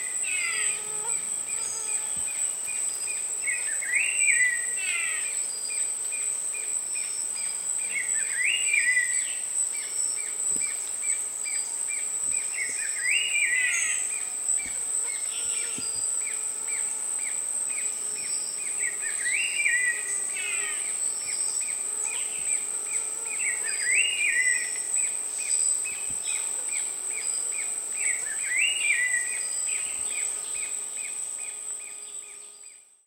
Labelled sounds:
Slate-colored Grosbeak (Saltator grossus)
- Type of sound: song